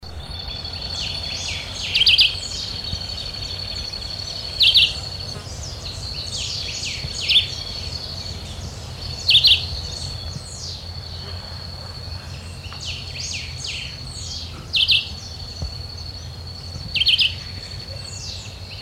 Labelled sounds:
Chivi Vireo (Vireo chivi)
- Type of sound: song
- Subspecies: chivi
- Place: Argentina Salta: Vaqueros, 12 km N Salta, Argentina
- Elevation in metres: 1200
- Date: 2000-01-24 09:00